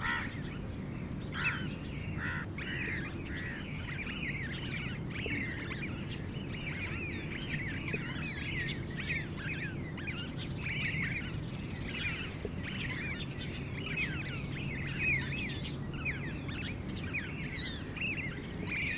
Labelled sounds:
Grey Hypocolius (Hypocolius ampelinus)
- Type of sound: call